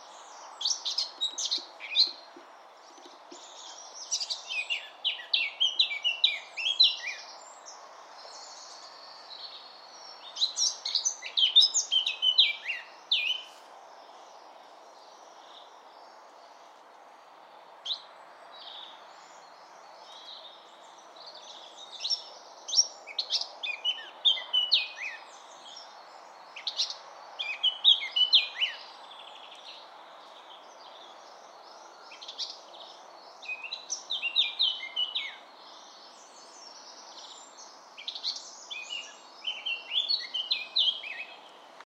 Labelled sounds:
Eurasian Blackcap (Sylvia atricapilla)
- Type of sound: song